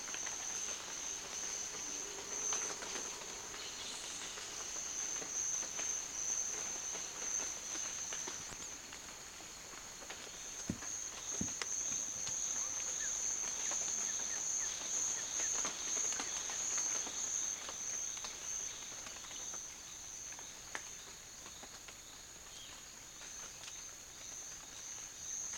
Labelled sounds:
Salvin's Curassow (Mitu salvini)
- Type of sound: call